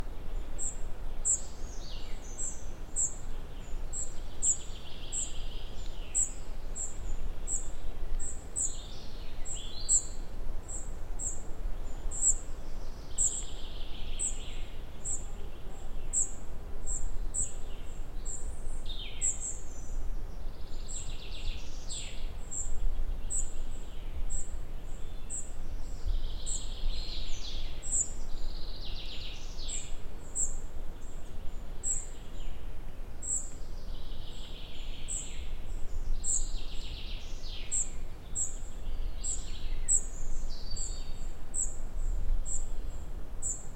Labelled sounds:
Spotted Flycatcher (Muscicapa striata)
- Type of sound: begging call
- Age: juvenile
- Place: Gmina Komańcza, Sanok County, Województwo podkarpackie, Poland
- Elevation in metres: 550
- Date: 2018-06-25 15:00